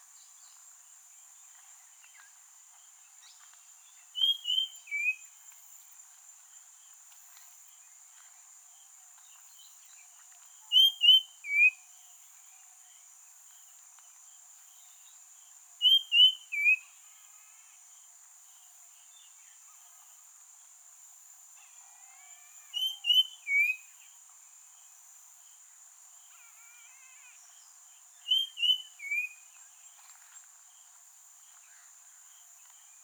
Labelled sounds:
Common Iora (Aegithina tiphia)